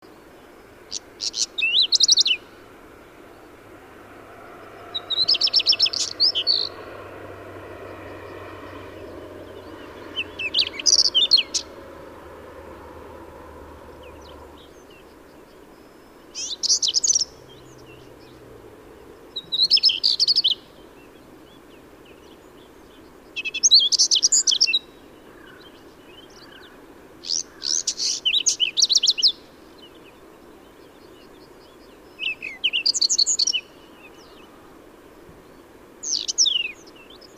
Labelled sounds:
Whinchat (Saxicola rubetra)
- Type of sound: song
- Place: Ramosch GR, Switzerland
- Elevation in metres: 1400
- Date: 2007-05-30